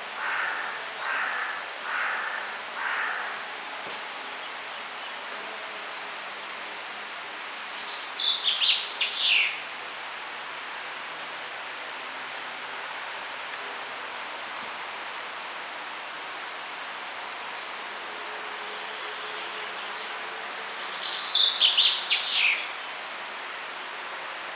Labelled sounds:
Common Chaffinch (Fringilla coelebs)
- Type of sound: song